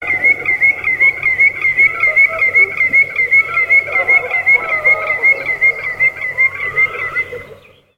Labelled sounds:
Common Greenshank (Tringa nebularia)
- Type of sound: song
- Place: Pajulampi, Joutsa, Central Finland, Finland
- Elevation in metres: 80
- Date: 2007-04-29 07:00